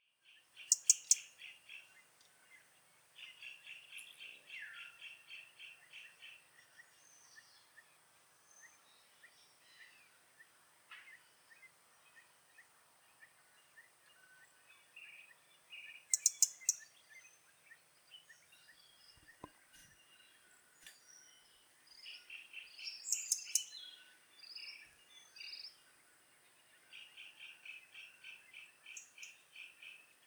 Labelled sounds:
Hainan Blue Flycatcher (Cyornis hainanus)
- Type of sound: call
- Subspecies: hainanus
- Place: Angkor Wat, Siem Reap, Cambodia
- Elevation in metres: 20
- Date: 2023-12-28 06:30
- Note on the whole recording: Same as XC858375; also Ashy or Swinhoe's Miniver calling in background